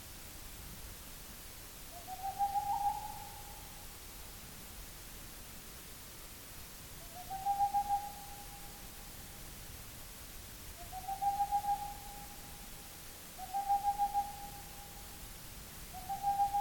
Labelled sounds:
Boreal Owl (Aegolius funereus)
- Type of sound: song